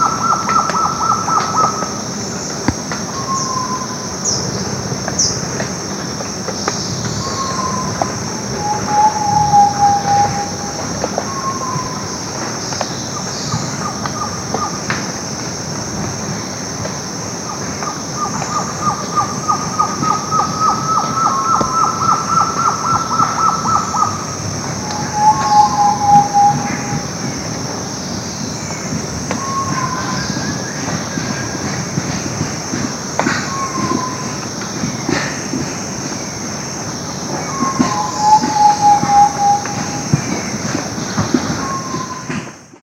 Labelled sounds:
Thrush-like Antpitta (Myrmothera campanisona)
- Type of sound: song